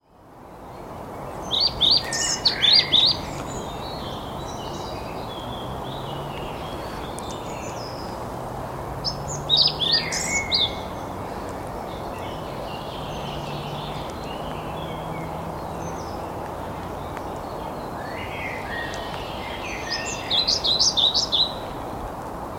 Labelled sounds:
European Pied Flycatcher (Ficedula hypoleuca)
- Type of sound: song
- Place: Mölndal, Mölndal Municipality, Västra Götalands län, Sweden
- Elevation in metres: 40
- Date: 2022-04-27 08:15